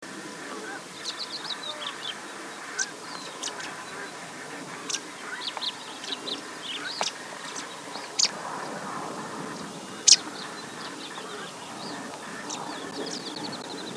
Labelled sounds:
African Pipit (Anthus cinnamomeus)
- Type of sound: flight call
- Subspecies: rufuloides
- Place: Benfontijn Gamereserve, Lejweleputswa, Free State, South Africa
- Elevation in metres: 1200
- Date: 2013-02-04